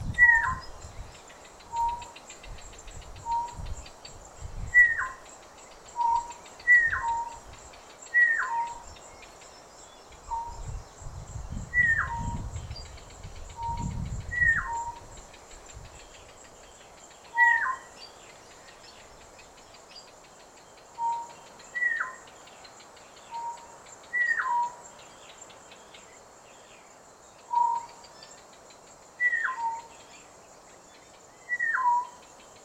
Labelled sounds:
East Coast Boubou (Laniarius sublacteus)
- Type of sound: song
- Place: Shimba Hills National Park, Kwale County, Kenya
- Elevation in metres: 400
- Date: 2016-04-25 08:30